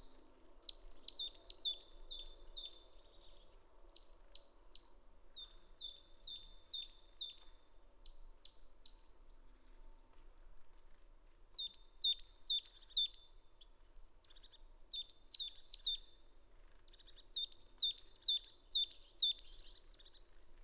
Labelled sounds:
Coal Tit (Periparus ater)
- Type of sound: song